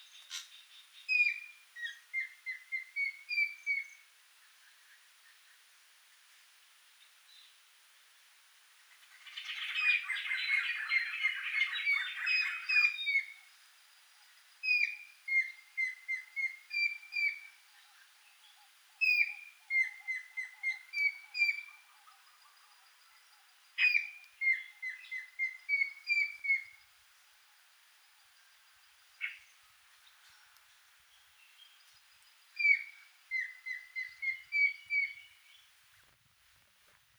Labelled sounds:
Blue-breasted Kingfisher (Halcyon malimbica)
- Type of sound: song